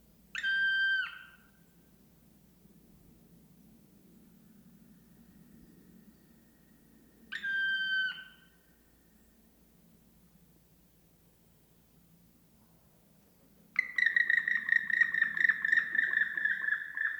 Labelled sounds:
Black Woodpecker (Dryocopus martius)
- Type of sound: call